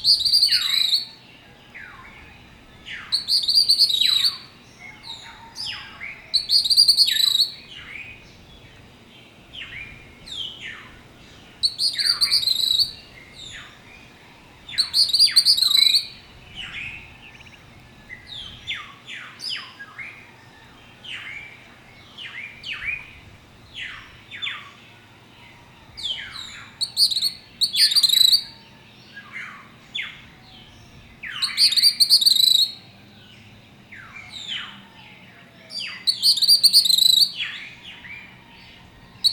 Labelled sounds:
Grey Kingbird (Tyrannus dominicensis)